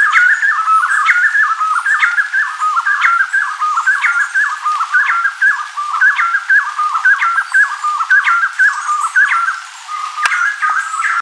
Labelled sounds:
Black-breasted Wood Quail (Odontophorus leucolaemus)
- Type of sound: song